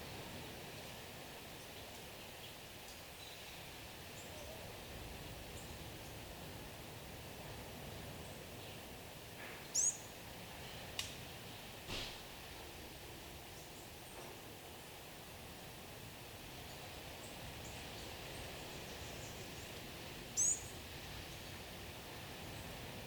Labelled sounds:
Flame-crested Tanager (Loriotus cristatus)
- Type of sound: call